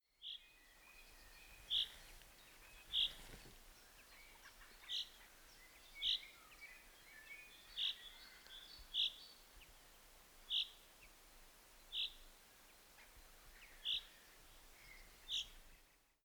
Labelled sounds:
Common Chaffinch (Fringilla coelebs)
- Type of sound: call
- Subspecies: coelebs
- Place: Rõude, Lääne-Nigula Parish, Lääne maakond, Estonia
- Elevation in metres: 10
- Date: 2019-05-06 16:00